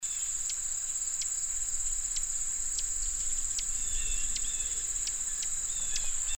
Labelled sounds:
Lincoln's Sparrow (Melospiza lincolnii)
- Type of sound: alarm call
- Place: Upper Moreland Township (near Bryn Athyn), Montgomery County, Pennsylvania, United States
- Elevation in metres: 80
- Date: 2016-09-18 11:22